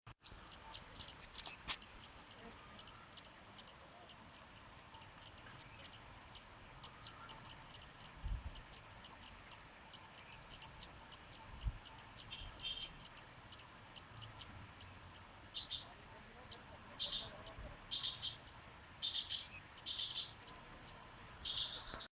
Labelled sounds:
Streaked Laughingthrush (Trochalopteron lineatum)
- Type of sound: alarm call
- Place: Bir, Kangra, Himachal Pradesh, India
- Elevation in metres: 1800
- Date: 2016-04-29 17:45